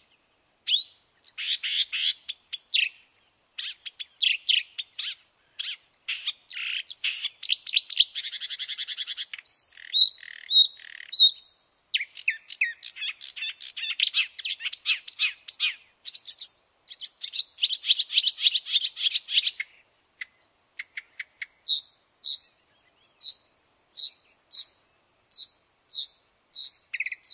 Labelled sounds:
Marsh Warbler (Acrocephalus palustris)